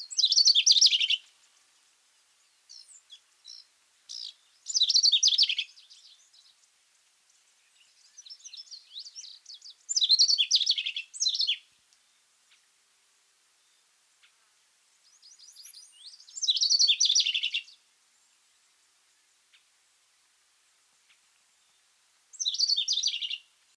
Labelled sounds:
House Wren (Troglodytes aedon)